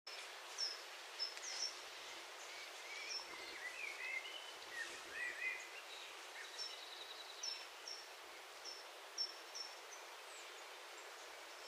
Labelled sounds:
Short-toed Treecreeper (Certhia brachydactyla)
- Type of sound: begging call, call, song
- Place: ruta galaroza-castaños del robledo, huelva, andalucía, Spain
- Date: 2015-06-07